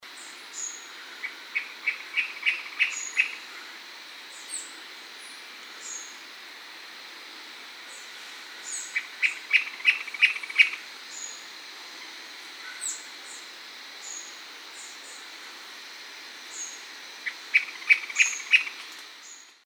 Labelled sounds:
White-collared Foliage-gleaner (Anabazenops fuscus)
- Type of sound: song
- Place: Teresopolis. Alto da Posse, Brazil
- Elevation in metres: 1300
- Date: 2001-03-13 06:52